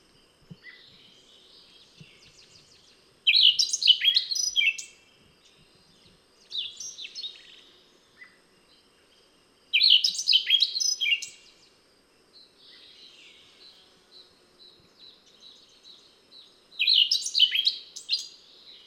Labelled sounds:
Orange-billed Nightingale-Thrush (Catharus aurantiirostris)
- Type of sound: song